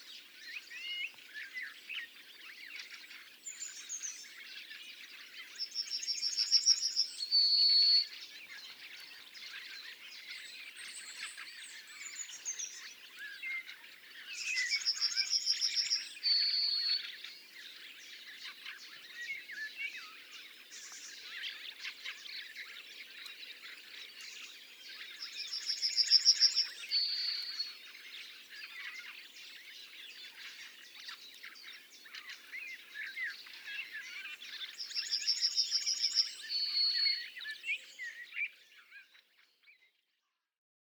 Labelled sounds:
Yellowhammer (Emberiza citrinella)
- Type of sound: song